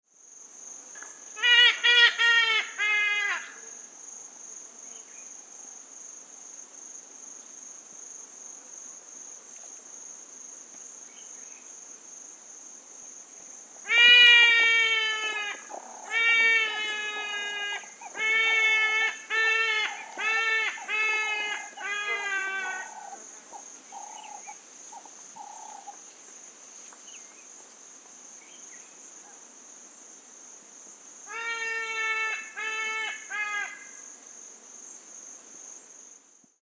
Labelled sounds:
Trumpeter Hornbill (Bycanistes bucinator)
- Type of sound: call
- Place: Kasanka National Park, Zambia
- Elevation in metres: 1200
- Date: 2020-06-20